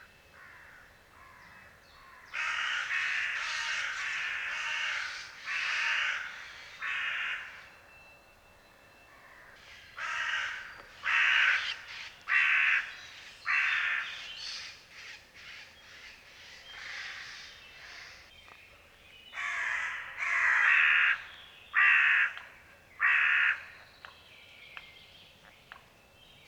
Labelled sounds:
Carrion Crow (Corvus corone)
- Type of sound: call
- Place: Arrondissement de Montbard (near Chassey), Côte-d'Or, Bourgogne-Franche-Comté, France
- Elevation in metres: 320
- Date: 2023-07-14 07:00